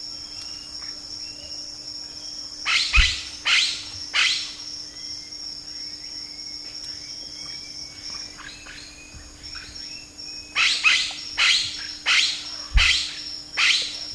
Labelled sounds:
Blue-headed Parrot (Pionus menstruus)